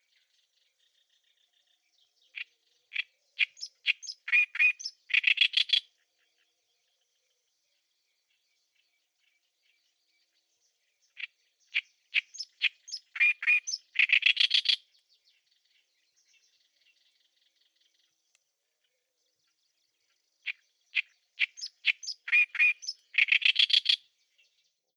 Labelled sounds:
Oriental Reed Warbler (Acrocephalus orientalis)
- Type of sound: song